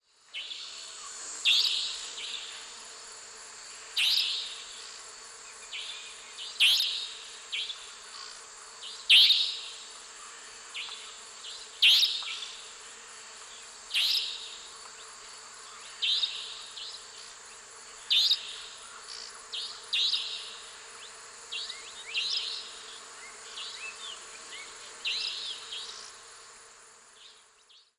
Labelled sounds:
Savanna Nightjar (Caprimulgus affinis)
- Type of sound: song
- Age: adult
- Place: Chandrapur, Maharashtra, India
- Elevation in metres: 240
- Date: 2000-02-01 19:00